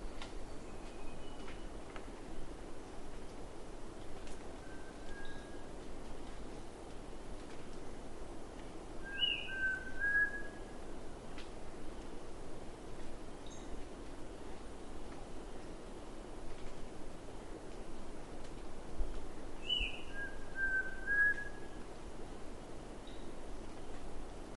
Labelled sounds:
Chestnut-crowned Antpitta (Grallaria ruficapilla)
- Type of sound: song